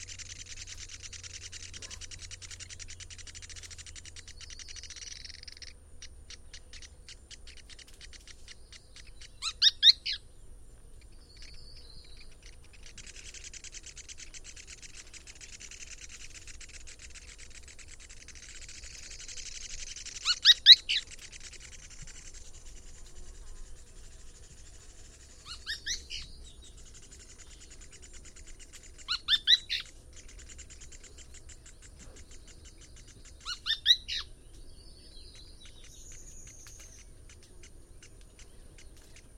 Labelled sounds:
Rufous-breasted Spinetail (Synallaxis erythrothorax)
- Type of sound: begging call